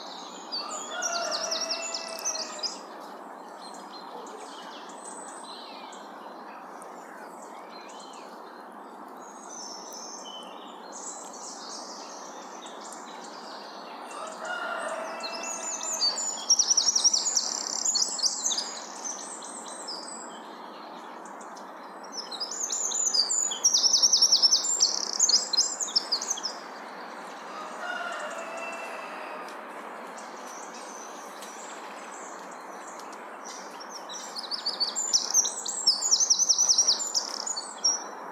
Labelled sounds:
Eurasian Wren (Troglodytes troglodytes)
- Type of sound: song